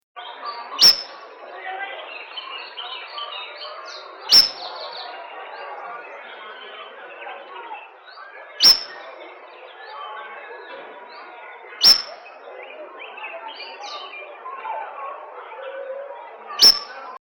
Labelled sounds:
Cape Wagtail (Motacilla capensis)
- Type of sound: call
- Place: Gisenyi, Rwanda
- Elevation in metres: 1468
- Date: 2010-11-09 08:39
- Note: single note call by bird perched on rearview mirror of vehicle